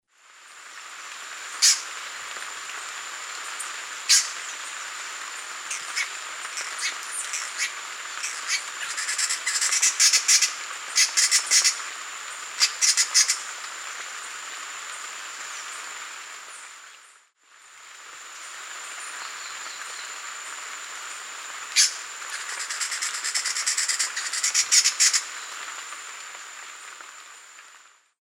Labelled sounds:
Band-backed Wren (Campylorhynchus zonatus)
- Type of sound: call, song
- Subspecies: brevirostris
- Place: Esmeraldas: Playa de Oro, village and vicinity, Río Santiago, Ecuador
- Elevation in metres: 60